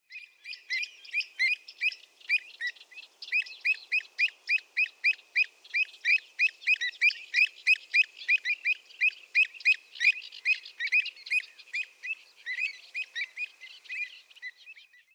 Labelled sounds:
Pied Avocet (Recurvirostra avosetta)
- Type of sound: alarm call
- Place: Saint-Vigor-d'Ymonville G76511, France
- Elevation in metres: 0
- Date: 2022-07-01 07:25